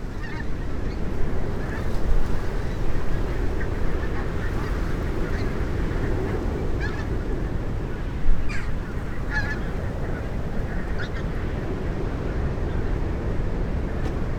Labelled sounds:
Barnacle Goose (Branta leucopsis)